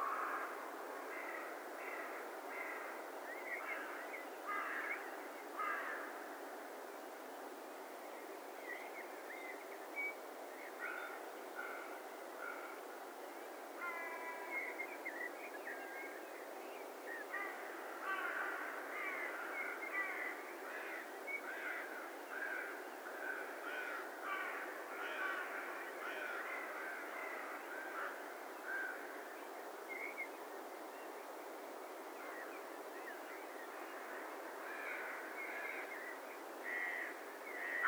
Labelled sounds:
Carrion Crow (Corvus corone)
- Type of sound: call